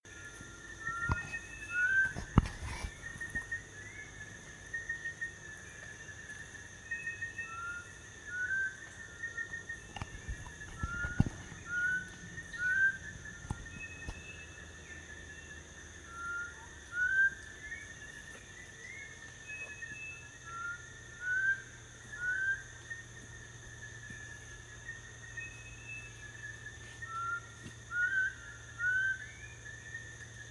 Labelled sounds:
Black Cuckoo (Cuculus clamosus)
- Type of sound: song
- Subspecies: clamosus
- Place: Kibale (near Bigodi), Kamwenge, Western Region, Uganda
- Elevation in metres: 1200
- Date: 2023-07-02 08:00